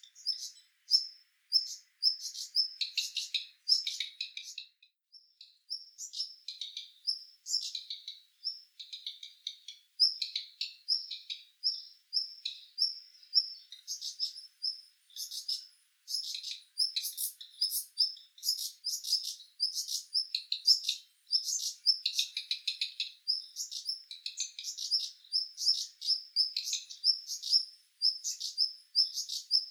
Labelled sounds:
Black Redstart (Phoenicurus ochruros)